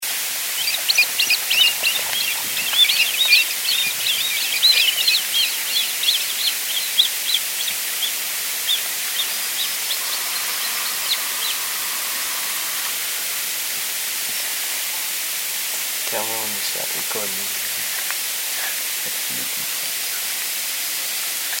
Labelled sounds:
Biscutate Swift (Streptoprocne biscutata)
- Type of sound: call
- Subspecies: biscutata
- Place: Pico Caledônia, RJ, Brazil
- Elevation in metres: 2220
- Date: 2006-10-22 08:45
- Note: At least three indiv